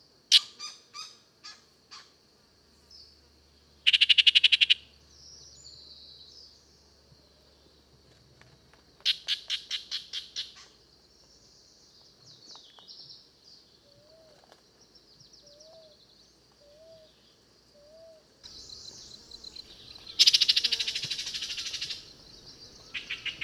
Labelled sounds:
Yellow-breasted Chat (Icteria virens)